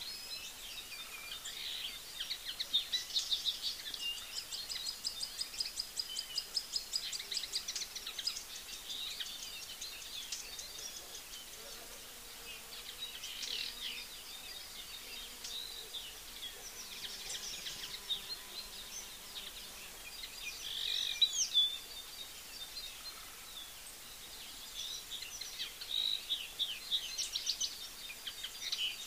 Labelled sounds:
Common Linnet (Linaria cannabina)